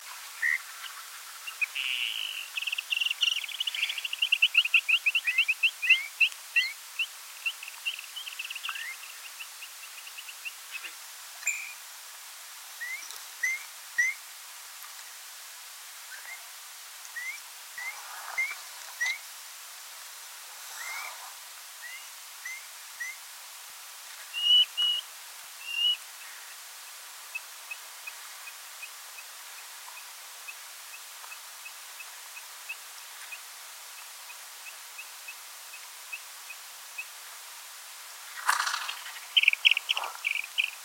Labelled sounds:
Eurasian Dotterel (Charadrius morinellus)
- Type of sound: call, song
- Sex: female, male
- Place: Devdisfjellet, Norway
- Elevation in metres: 700
- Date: 2017-06-16 12:15
- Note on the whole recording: Several birds together